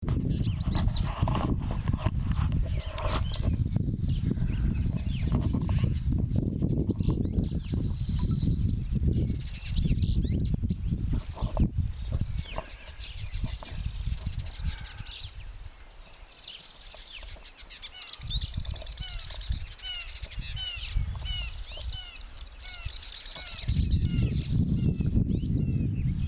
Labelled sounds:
Village Indigobird (Vidua chalybeata)
- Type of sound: call
- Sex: male
- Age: adult
- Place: Picnic site 5, Soetdoring NR, Free State, South Africa
- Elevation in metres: 1300
- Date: 2022-01-07 08:00